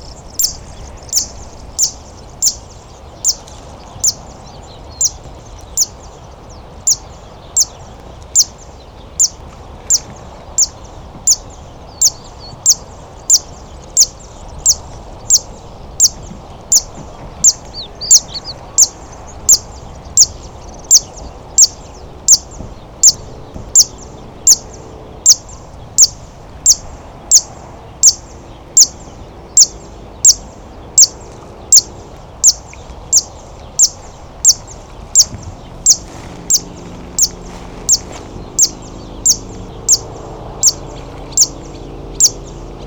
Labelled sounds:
Zitting Cisticola (Cisticola juncidis)
- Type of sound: song